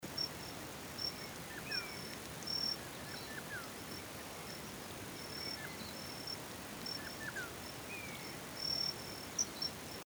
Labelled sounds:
Least Nighthawk (Chordeiles pusillus)
- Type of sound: call
- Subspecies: septentrionalis
- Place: PN Virua, Roraima, Brazil
- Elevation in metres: 60
- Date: 2019-08-14 05:30